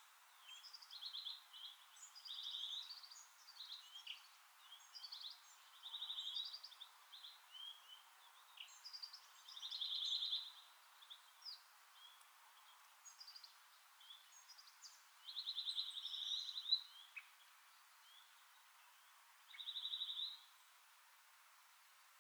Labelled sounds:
Long-tailed Minivet (Pericrocotus ethologus)
- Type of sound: song